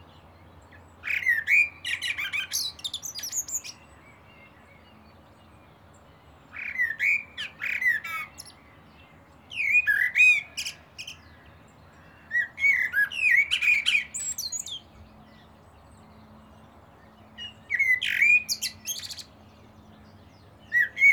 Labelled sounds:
Common Blackbird (Turdus merula)
- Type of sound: song